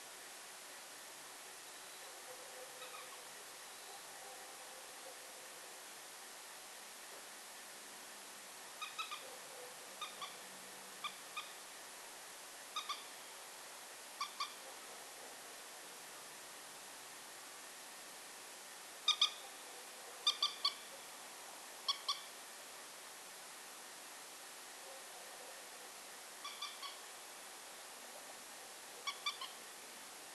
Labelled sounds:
Common Moorhen (Gallinula chloropus)
- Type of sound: Nocturnal Flight Call
- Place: Ternate (near Pacit), Provincia di Varese, Lombardia, Italy
- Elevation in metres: 300
- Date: 2017-05-01 23:36